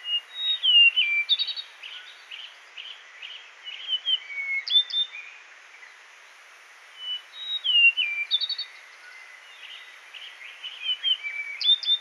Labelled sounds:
Brown Scrub Robin (Cercotrichas signata)
- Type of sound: song